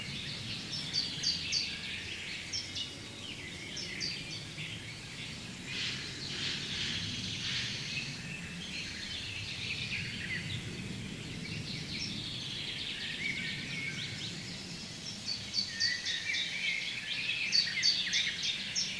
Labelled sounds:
Common Chiffchaff (Phylloscopus collybita)
- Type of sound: aberrant, song
- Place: Trögden, Uppsala län, Sweden
- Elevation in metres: 10
- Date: 2020-05-26 10:59
- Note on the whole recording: Mixed singer. Also produces the faint inital 'trett-trett' syllables of the song. At the same location as XC557934 and XC557933